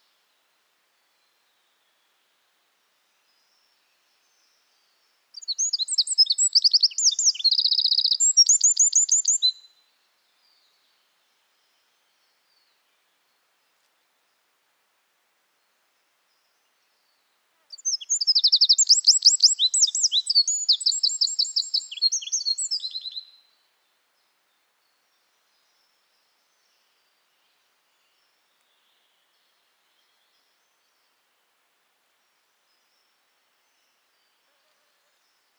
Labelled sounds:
Eurasian Wren (Troglodytes troglodytes)
- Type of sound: song